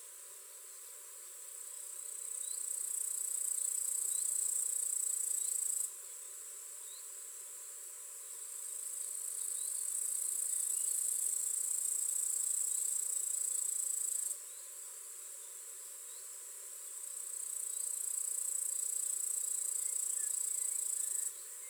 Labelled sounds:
Common Chiffchaff (Phylloscopus collybita)